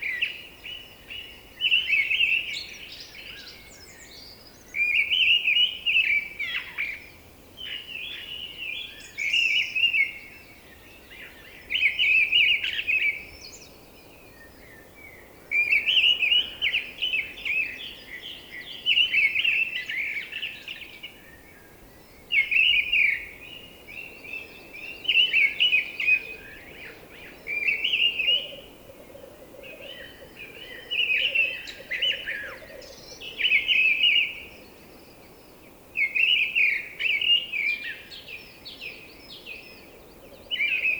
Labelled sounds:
Mistle Thrush (Turdus viscivorus)
- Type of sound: song